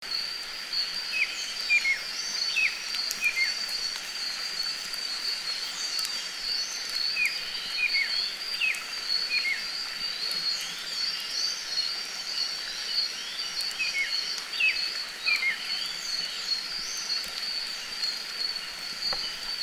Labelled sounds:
Red-crowned Ant Tanager (Habia rubica)
- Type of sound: song
- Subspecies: rubica
- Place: São Miguel Arcanjo, São Paulo, Brazil
- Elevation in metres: 800
- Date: 2017-10-27 05:30
- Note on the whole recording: FCF2326 - Fonoteca Casa da Floresta